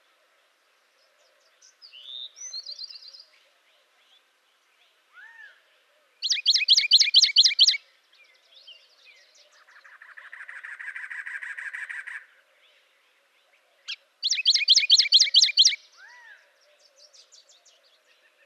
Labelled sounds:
Canyon Towhee (Melozone fusca)
- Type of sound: song